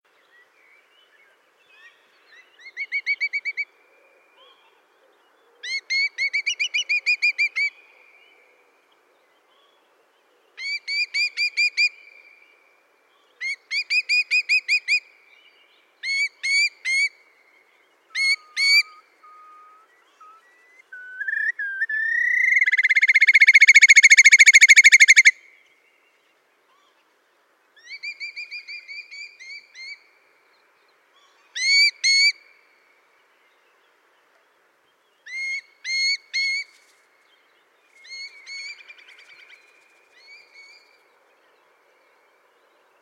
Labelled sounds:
Eurasian Whimbrel (Numenius phaeopus)
- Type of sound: call, flight call, song
- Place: Kvelia, Lierne, Trøndelag, Norway
- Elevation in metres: 320
- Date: 2020-06-21 23:25